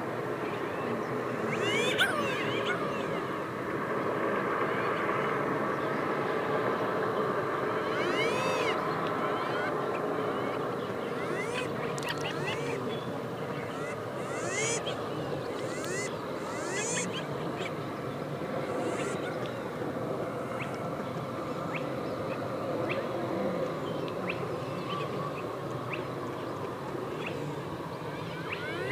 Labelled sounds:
Common Pochard (Aythya ferina)
- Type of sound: song and calls of males and females